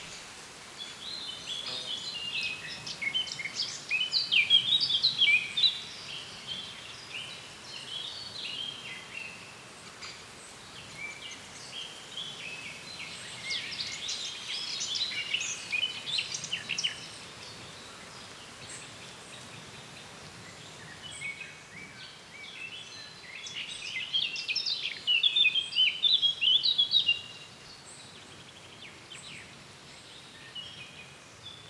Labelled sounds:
Eurasian Blackcap (Sylvia atricapilla)
- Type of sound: song